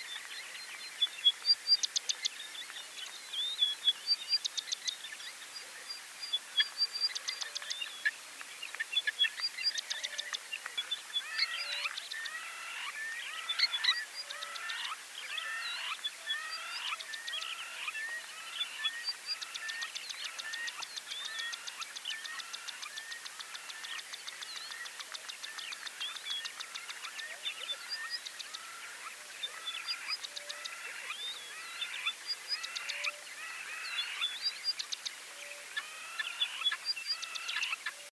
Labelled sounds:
Cloud Cisticola (Cisticola textrix)
- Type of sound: song